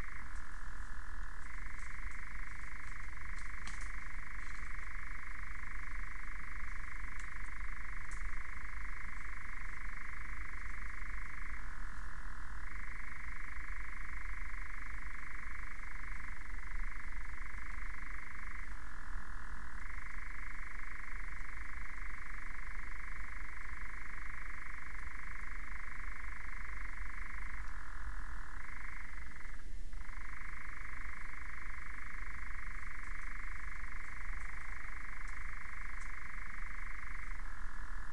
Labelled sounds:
European Nightjar (Caprimulgus europaeus)